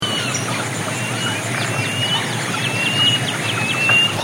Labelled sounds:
White-bellied Seedeater (Sporophila leucoptera)
- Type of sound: Song
- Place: Santa Rosa; at km 5 along road to Riberalta, Beni, Bolivia
- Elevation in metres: 200
- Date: 1998-02-23 10:43
- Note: Certainty: 90%. Marsh